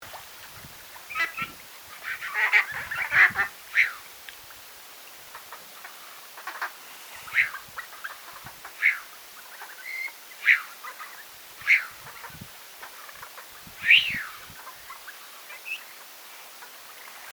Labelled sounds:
Crested Duck (Lophonetta specularioides)
- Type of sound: call
- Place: Laguna La Ascension, Meseta Lago Buenos Aires, Santa Cruz, Argentina
- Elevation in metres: 1400
- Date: 2018-03-16 20:30
- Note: Group of half a dozen gathering together before dusk and preening and bathing, about 50ft away